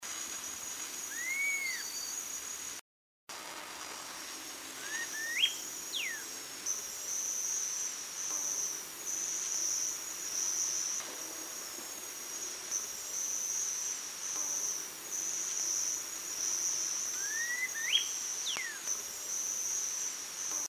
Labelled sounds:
Pale-bellied Mourner (Rhytipterna immunda)
- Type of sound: song
- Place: Comodoro, Mato Grosso, Brazil
- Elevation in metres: 550
- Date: 2003-04-01 17:46
- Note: campinarana - single bird in 15 m high emergent